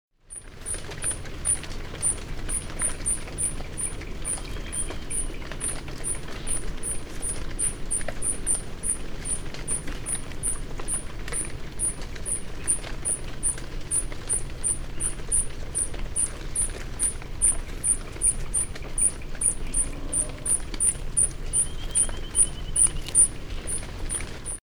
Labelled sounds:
Chestnut-capped Brushfinch (Arremon brunneinucha)
- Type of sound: begging call
- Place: Bosque Paja Blanca, Chotas, Cajamarca, Peru
- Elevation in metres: 2970
- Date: 2008-08-06 17:48
- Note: calls by a fledged juvenile following adults around